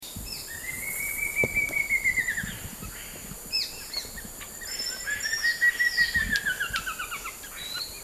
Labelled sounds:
Spot-breasted Antvireo (Dysithamnus stictothorax)
- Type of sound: Song
- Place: Itamaraju, Bahia., Brazil
- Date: 2006-05-03